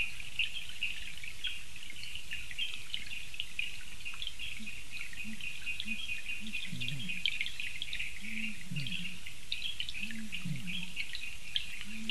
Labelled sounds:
Eurasian Bittern (Botaurus stellaris)